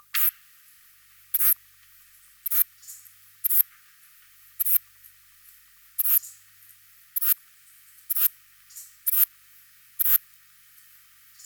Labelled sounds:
Ephippiger diurnus
- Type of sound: calling song
- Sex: male
- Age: adult
- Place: Mirabeau bei Digne, France
- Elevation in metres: 540
- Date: 1980-09-19
- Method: studio recording
- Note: Filename: epep8016.wav; tape no.: U21/80g